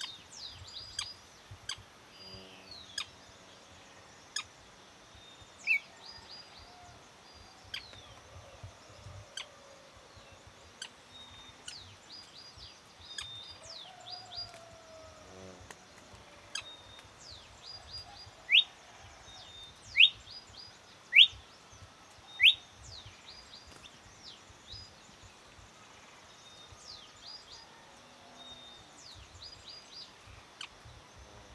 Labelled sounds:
Black-striped Sparrow (Arremonops conirostris)
- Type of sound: song